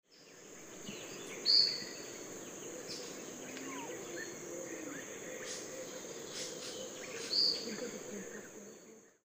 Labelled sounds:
Cardinal Myzomela (Myzomela cardinalis)
- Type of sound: call
- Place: Upolu, Vaisigano Valley, Western Samoa
- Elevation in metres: 600
- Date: 2012-07-17 08:29
- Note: Calls of a bird in top strata of secondary forest. Equipment used: Telinga pro7 Stereo Dat Mic, Sound Devices 702